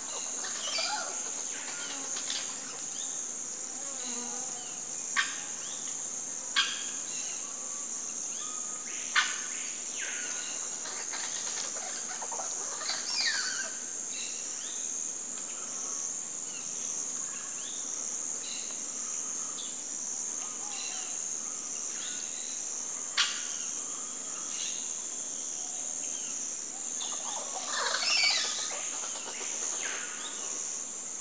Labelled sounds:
Crested Oropendola (Psarocolius decumanus)